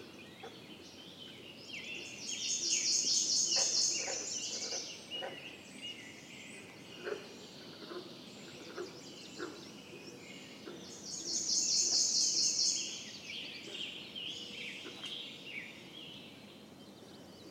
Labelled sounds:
Prothonotary Warbler (Protonotaria citrea)
- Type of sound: song